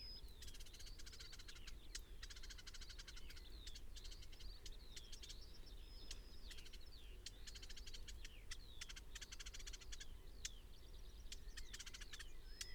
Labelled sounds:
Lesser Whitethroat (Curruca curruca)